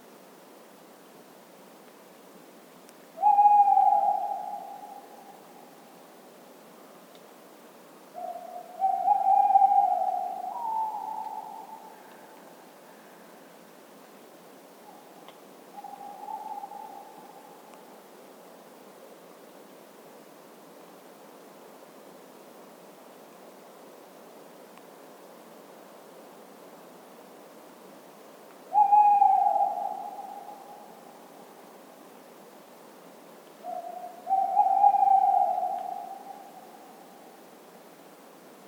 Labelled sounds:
Tawny Owl (Strix aluco)
- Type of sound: song